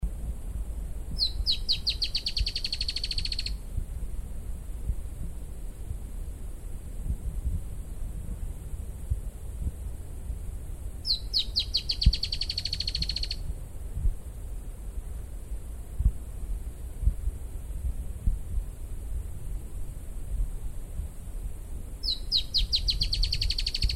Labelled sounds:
Dusky-tailed Antbird (Drymophila malura)
- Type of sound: song
- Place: Serra do Lopo, Extrema, Minas Gerais State, Brazil
- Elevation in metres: 1600
- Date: 2011-01-27 08:00
- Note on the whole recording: FNJV 30269